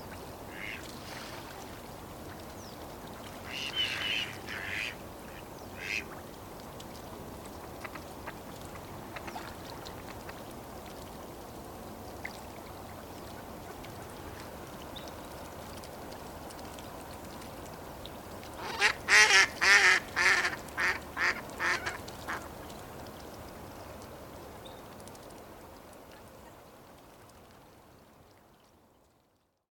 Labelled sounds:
Mallard (Anas platyrhynchos)
- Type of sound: call